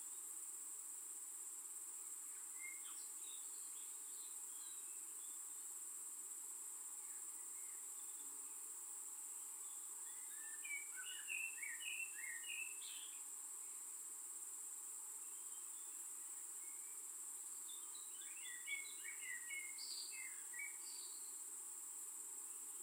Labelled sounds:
Common Blackbird (Turdus merula)
- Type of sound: song